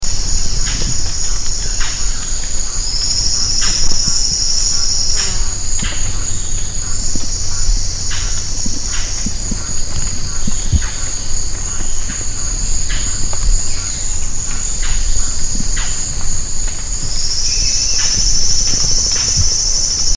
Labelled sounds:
Chestnut-crowned Foliage-gleaner (Automolus rufipileatus)
- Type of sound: call
- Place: Sani lodge, Napo, Ecuador
- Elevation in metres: 200
- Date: 2009-07-07 10:35